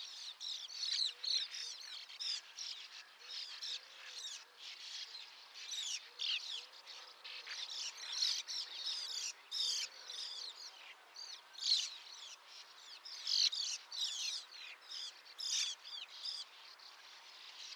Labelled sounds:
Sand Martin (Riparia riparia)